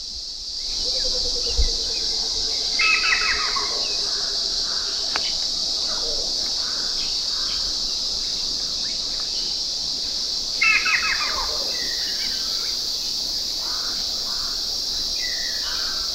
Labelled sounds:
Giant Coua (Coua gigas)
- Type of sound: song